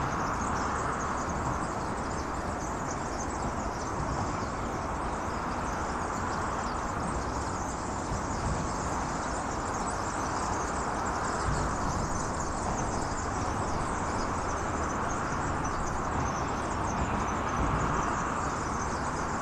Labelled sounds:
European Serin (Serinus serinus)
- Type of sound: song